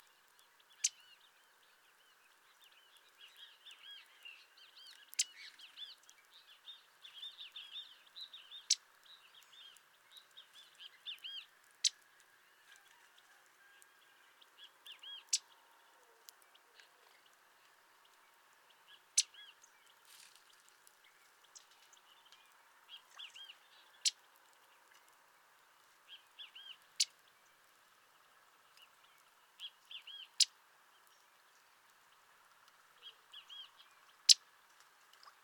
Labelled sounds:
Orange-breasted Bunting (Passerina leclancherii)
- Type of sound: call
- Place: Bajos de Chila, San Pedro Mixtepec, Oaxaca, Mexico
- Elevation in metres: 10
- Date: 2021-02-16 08:30